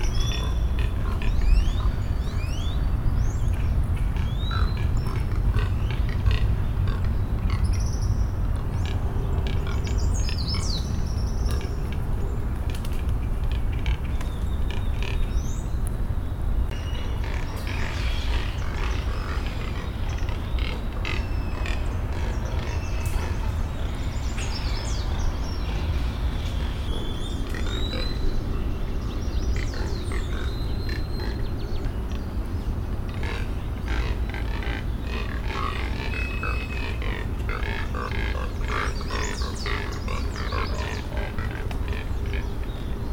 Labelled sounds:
Neotropic Cormorant (Nannopterum brasilianum)
- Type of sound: song